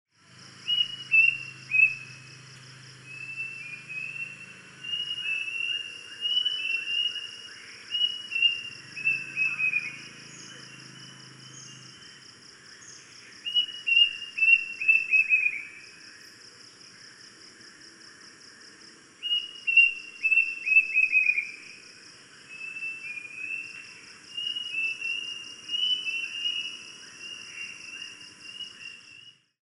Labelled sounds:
Plaintive Cuckoo (Cacomantis merulinus)